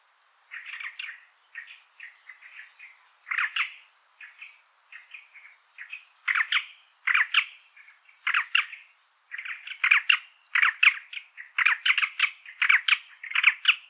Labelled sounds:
Plain-tailed Wren (Pheugopedius euophrys)
- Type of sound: call, duet
- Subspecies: longipes
- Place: Baeza, Quijos, Napo, Ecuador
- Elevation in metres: 2300
- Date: 2016-02-01 12:00